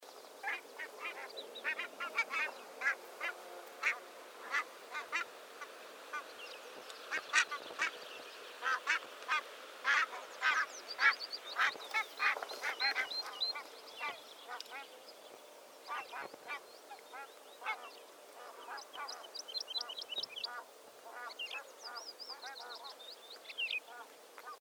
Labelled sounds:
Barnacle Goose (Branta leucopsis)
- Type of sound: flight call
- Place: Virtsu, Estonia
- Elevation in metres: 20
- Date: 2018-05-08 09:00